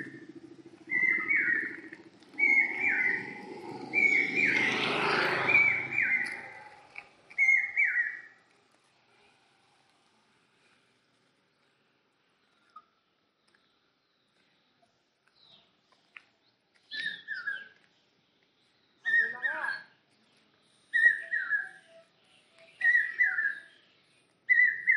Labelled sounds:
Common Hawk-Cuckoo (Hierococcyx varius)